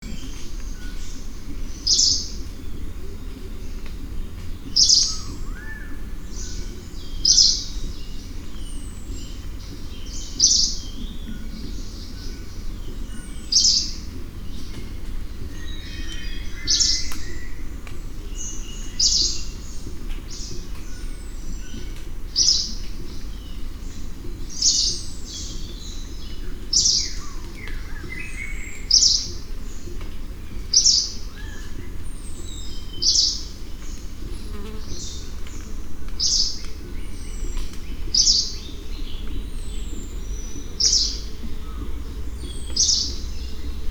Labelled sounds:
Green Warbler (Phylloscopus nitidus)
- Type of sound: call
- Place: Sancordem VP (near Sancordem), South Goa, Goa, India
- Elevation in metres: 60
- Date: 2013-11-26 09:00